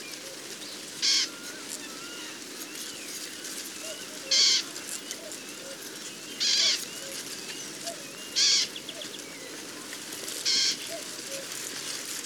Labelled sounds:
Paddyfield Warbler (Acrocephalus agricola)
- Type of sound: call
- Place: Astrakhanka, Kazakhstan
- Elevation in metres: 120
- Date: 2011-05-12 05:47